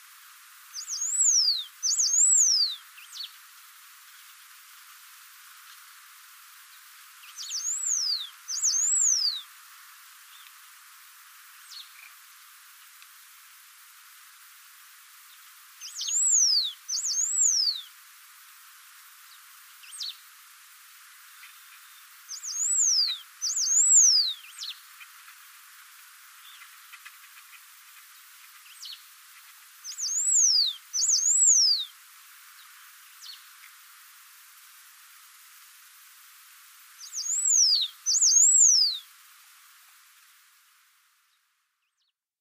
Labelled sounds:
Blue Finch (Porphyrospiza caerulescens)
- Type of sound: song